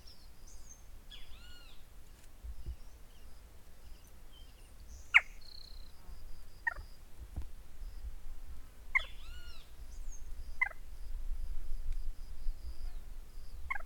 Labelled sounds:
Ash-throated Crake (Mustelirallus albicollis)
- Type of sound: alarm call